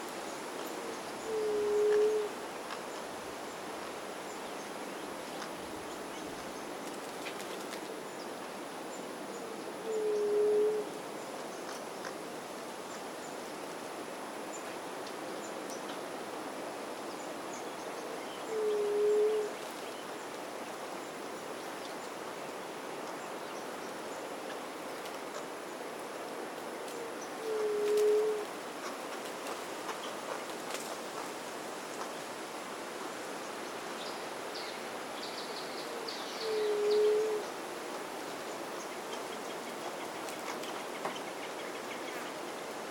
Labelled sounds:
White-tipped Dove (Leptotila verreauxi)
- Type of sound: call, song
- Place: Alamo, Hidalgo County, Texas, United States
- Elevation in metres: 30
- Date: 2022-07-07 18:06